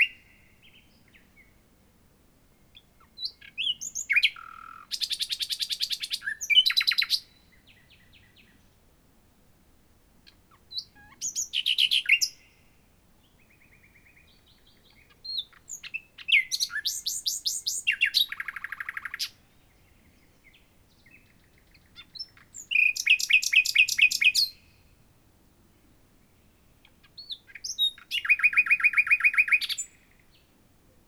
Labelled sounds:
Common Nightingale (Luscinia megarhynchos)
- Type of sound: song